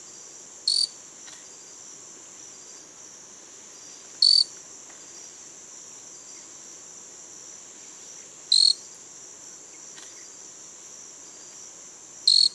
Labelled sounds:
Short-tailed Pygmy Tyrant (Myiornis ecaudatus)